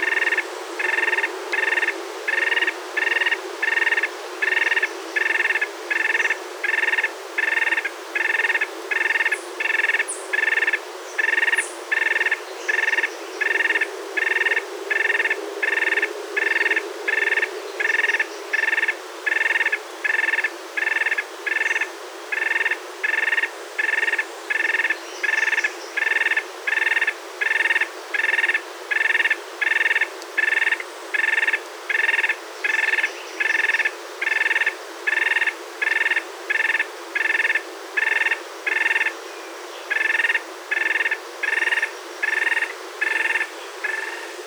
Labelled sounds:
Tatama Tapaculo (Scytalopus alvarezlopezi)
- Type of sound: song